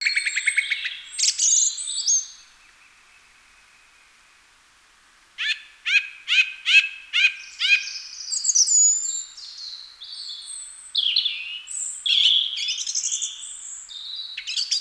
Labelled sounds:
Song Thrush (Turdus philomelos)
- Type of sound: song
- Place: Northaw, Herts, United Kingdom
- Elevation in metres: 120
- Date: 2023-06-09 21:27